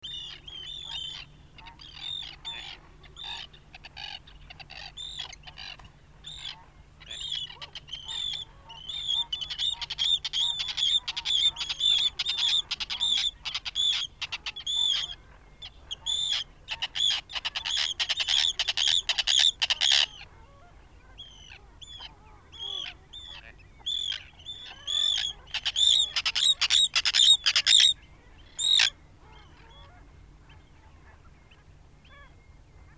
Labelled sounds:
Arctic Tern (Sterna paradisaea)
- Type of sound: alarm call, song
- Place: Northeast, Iceland
- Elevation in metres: 280
- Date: 1996-06-09